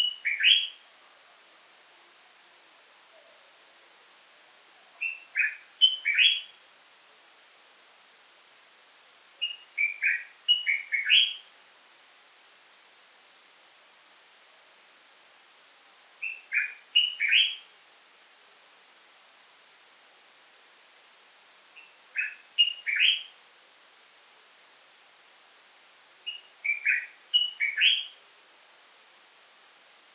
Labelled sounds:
Common Bulbul (Pycnonotus barbatus)
- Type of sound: song